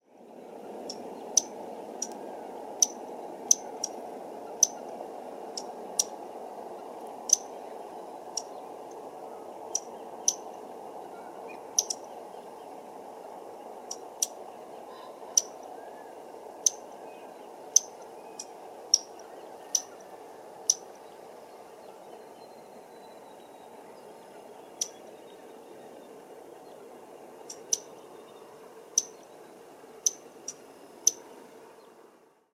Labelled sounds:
New Zealand Fernbird (Poodytes punctatus)
- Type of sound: call, song
- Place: Kawakawa, Far North District, Northland, New Zealand
- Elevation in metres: 0
- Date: 2022-10-25 07:00